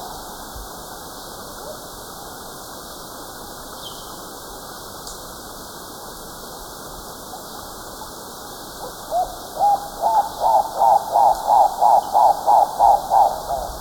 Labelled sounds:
Livingstone's Turaco (Tauraco livingstonii)
- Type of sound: song